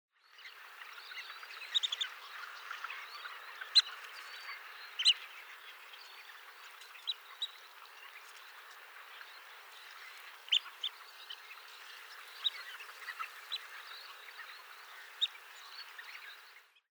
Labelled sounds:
Long-billed Dowitcher (Limnodromus scolopaceus)
- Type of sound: call
- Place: Viera Wetlands, Florida, United States
- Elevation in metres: 10
- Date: 2013-11-28 09:25
- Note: feeding in shallow pond